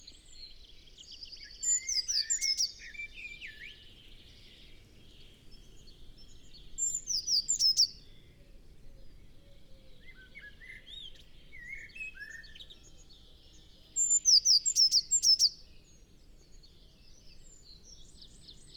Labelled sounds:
Eurasian Blue Tit (Cyanistes caeruleus)
- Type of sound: song
- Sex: male
- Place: Ryedale District (near Helperthorpe), North Yorkshire, England, United Kingdom
- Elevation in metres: 80
- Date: 2015-05-12 05:06